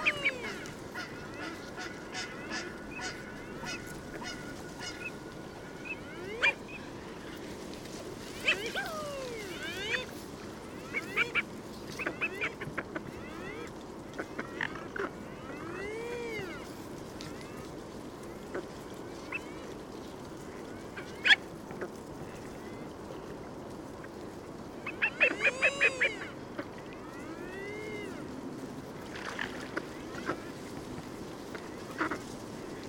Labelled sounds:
Common Pochard (Aythya ferina)